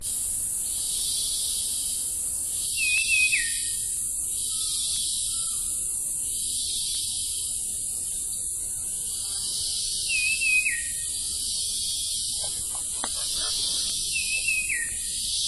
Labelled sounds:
White-breasted Wood Wren (Henicorhina leucosticta)
- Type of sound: call
- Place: Costa Rica La Selva, Sarapiqui, Heredia, Costa Rica
- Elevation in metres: 100